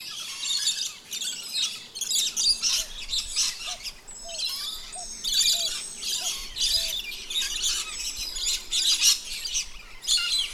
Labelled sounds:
Red-collared Lorikeet (Trichoglossus rubritorquis)
- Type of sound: call
- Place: Batchelor, Coomalie Shire, Northern Territory, Australia
- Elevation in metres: 110
- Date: 2009-09-10 08:00
- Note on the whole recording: flock feeding